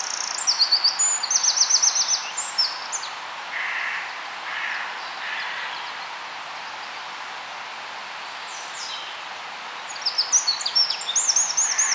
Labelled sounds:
Eurasian Wren (Troglodytes troglodytes)
- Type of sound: song